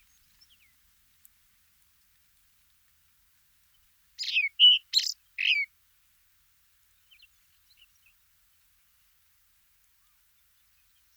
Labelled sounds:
Whinchat (Saxicola rubetra)